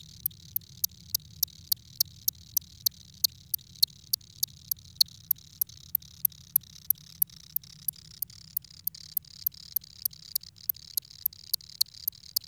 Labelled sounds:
Field Cricket (Gryllus campestris)
- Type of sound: courtship song